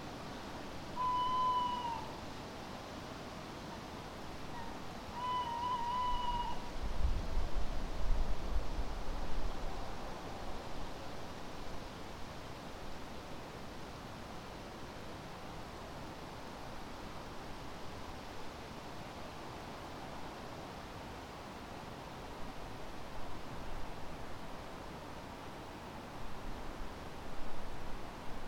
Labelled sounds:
Tawny Owl (Strix aluco)
- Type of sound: song